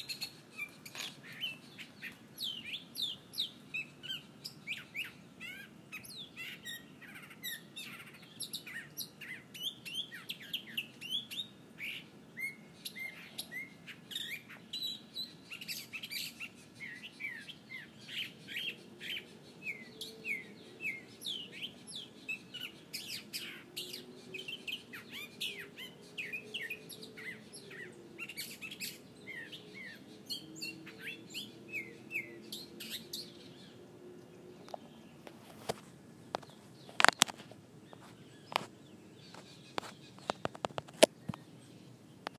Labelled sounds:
Long-billed Thrasher (Toxostoma longirostre)
- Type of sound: song